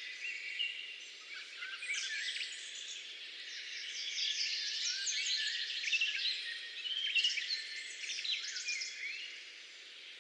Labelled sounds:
Common Chaffinch (Fringilla coelebs)
- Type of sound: song